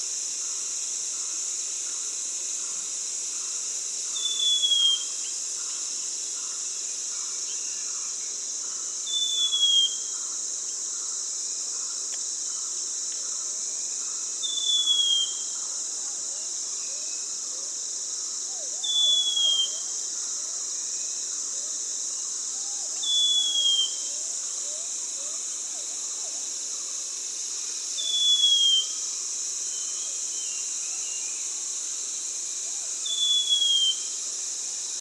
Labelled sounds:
Eyebrowed Wren-Babbler (Napothera epilepidota)